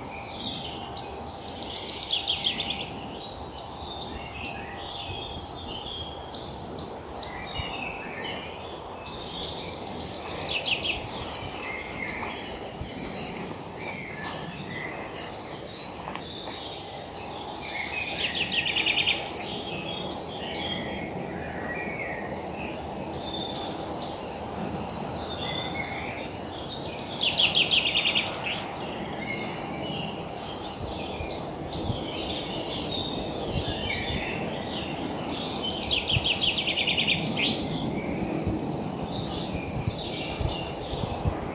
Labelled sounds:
Coal Tit (Periparus ater)
- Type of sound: call